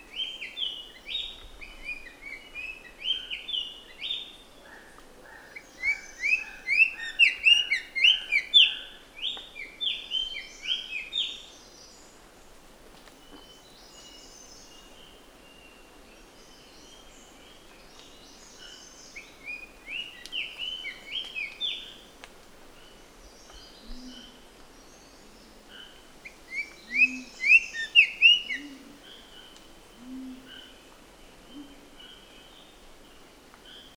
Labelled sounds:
Brown Fantail (Rhipidura drownei)
- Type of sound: song